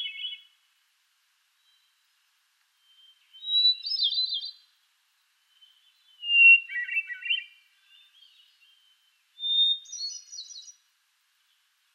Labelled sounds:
Hermit Thrush (Catharus guttatus)